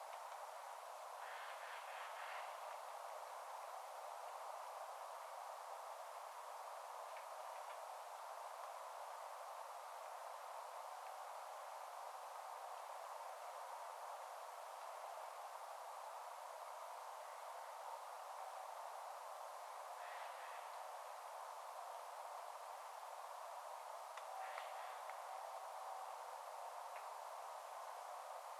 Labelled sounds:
Eurasian Jay (Garrulus glandarius)
- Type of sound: alarm call, call
- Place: Stadtwald Augsburg, WEST OF LANGES GERÄUMT, Germany
- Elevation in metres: 500
- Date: 2015-08-15 08:30